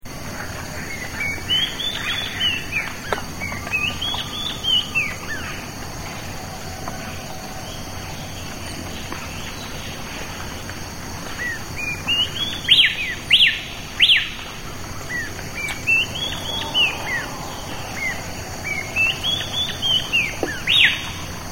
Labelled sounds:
Amazonian Streaked Antwren (Myrmotherula multostriata)
- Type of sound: call, stereotyped calls
- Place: Behind the aserraderos, Riberalta, Beni, Bolivia
- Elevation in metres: 135
- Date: 1995-06-14 7:15